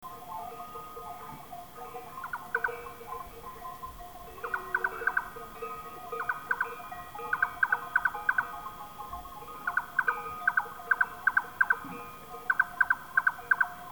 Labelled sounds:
Red-necked Nightjar (Caprimulgus ruficollis)
- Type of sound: song
- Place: Monfrague, Spain
- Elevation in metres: 300
- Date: 1994-05-06 22:00